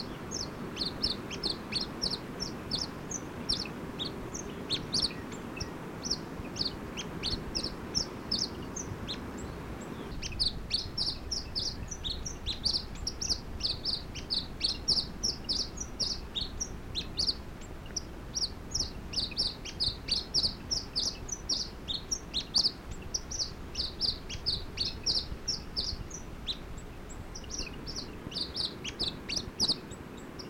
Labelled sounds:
Glossy Flowerpiercer (Diglossa lafresnayii)
- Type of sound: song